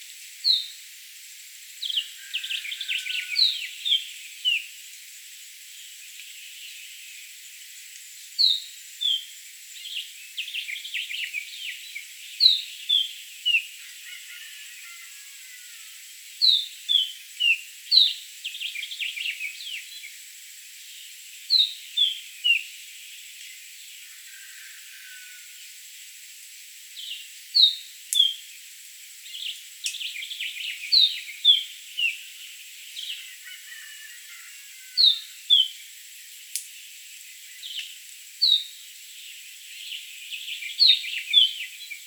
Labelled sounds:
Scarlet-chested Sunbird (Chalcomitra senegalensis)
- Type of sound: song
- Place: Unguja Ukuu (western part of Jozani NP_rarely visited_includes birds from just outside the forest), Tanzania
- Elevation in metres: 35
- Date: 2021-01-25 12:04